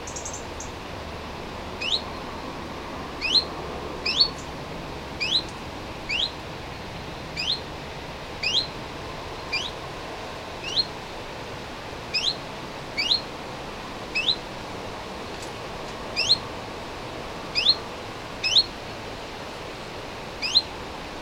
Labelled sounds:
Common Chiffchaff (Phylloscopus collybita)
- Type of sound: call